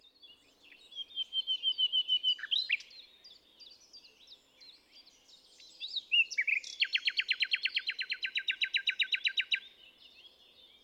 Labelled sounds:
Common Nightingale (Luscinia megarhynchos)
- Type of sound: song
- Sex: male
- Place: Bernissart, Hainaut, Wallonie, Belgium
- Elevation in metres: 20
- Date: 2020-05-21 07:00